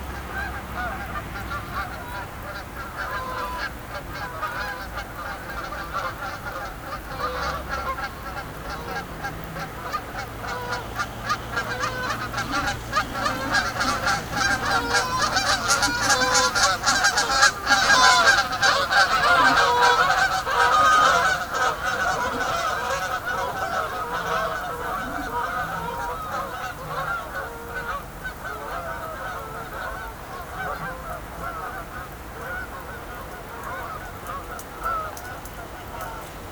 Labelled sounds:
Canada Goose (Branta canadensis)
- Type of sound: flight call, nocturnal flight call
- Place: Gif-sur-Yvette, Essonne, Île-de-France, France
- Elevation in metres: 70
- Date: 2020-12-29 18:00